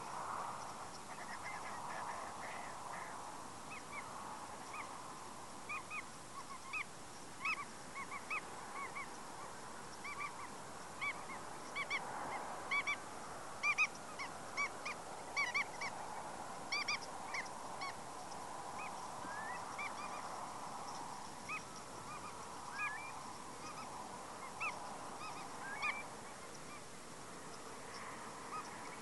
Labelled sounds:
Bar-tailed Godwit (Limosa lapponica)
- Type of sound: nocturnal flight call
- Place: Ballycotton, County Cork, Ireland
- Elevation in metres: 0
- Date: 2022-09-01 02:00